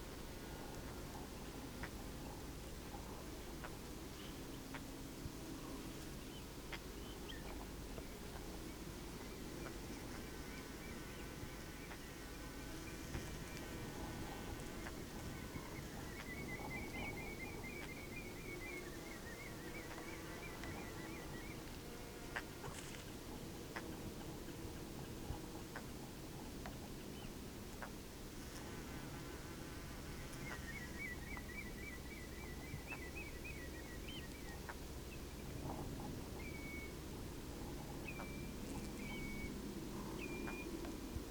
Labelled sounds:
Willow Ptarmigan (Lagopus lagopus)